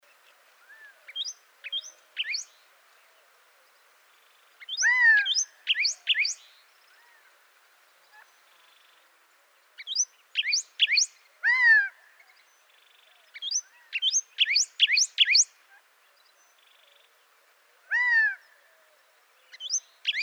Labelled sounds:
Northern Cardinal (Cardinalis cardinalis)
- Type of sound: song
- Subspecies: superbus
- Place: Portal, Arizona, United States
- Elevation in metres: 1400
- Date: 2015-04-29 18:37
- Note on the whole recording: male singing from a high, exposed perch, but never really getting going more than a short, slow song